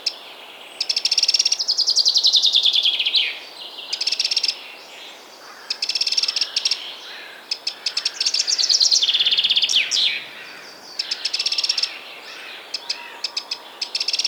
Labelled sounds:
Eurasian Wren (Troglodytes troglodytes)